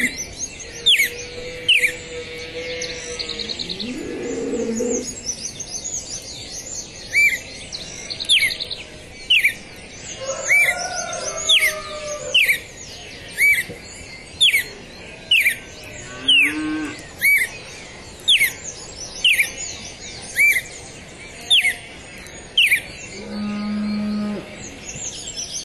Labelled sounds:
Red-crested Cardinal (Paroaria coronata)
- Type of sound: song